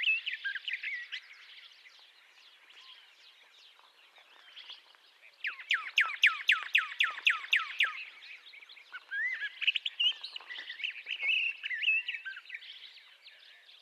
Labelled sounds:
Pyrrhuloxia (Cardinalis sinuatus)
- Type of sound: song